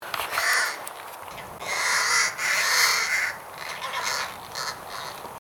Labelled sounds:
Hispaniolan Palm Crow (Corvus palmarum)
- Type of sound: call
- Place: Sierra de Bhaoruco, Pedernales, Pedernales Province, Dominican Republic
- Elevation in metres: 1300
- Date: 2022-02-06 11:00
- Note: Small flock, about 10m away in montane pine forest